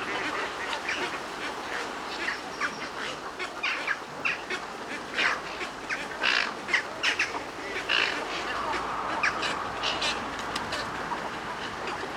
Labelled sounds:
Western Cattle Egret (Bubulcus ibis)